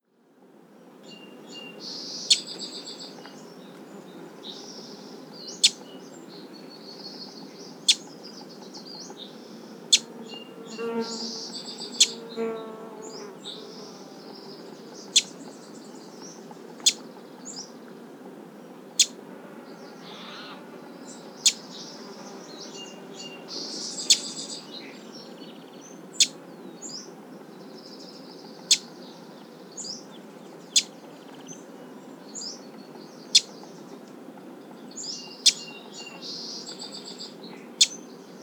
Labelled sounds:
Wilson's Warbler (Cardellina pusilla)
- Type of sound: call
- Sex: male
- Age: adult
- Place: Coon Creek Trail, Montana de Oro State Park, California, United States
- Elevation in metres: 50
- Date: 2021-05-02 11:02
- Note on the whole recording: Bird calling while foraging in low tree along trail. (Sennheiser ME62 omni mic, 24 inch Roché parabola, Marantz PMD 661)